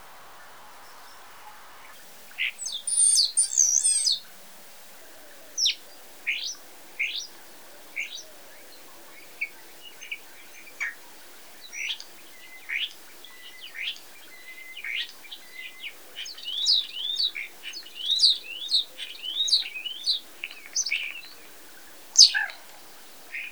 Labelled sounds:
Common Starling (Sturnus vulgaris)